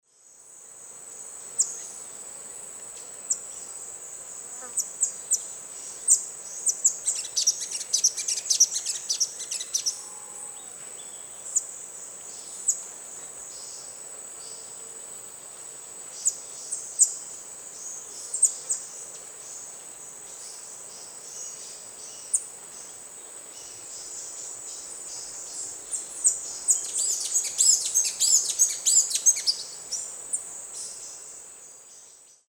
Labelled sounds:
Scarlet-browed Tanager (Heterospingus xanthopygius)
- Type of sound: call, song
- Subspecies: berliozi
- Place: Esmeraldas: Playa de Oro, village and vicinity, Río Santiago, Ecuador
- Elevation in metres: 80
- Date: 1997-11-27